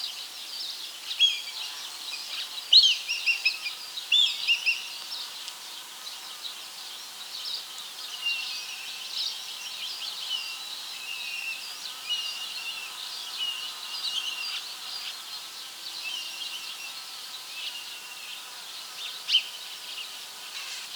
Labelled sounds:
Booted Eagle (Hieraaetus pennatus)
- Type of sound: call, flight call
- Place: Aljarafe (near Aznalcázar), Sevilla, Andalucía, Spain
- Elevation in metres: 10
- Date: 2018-05-27 09:30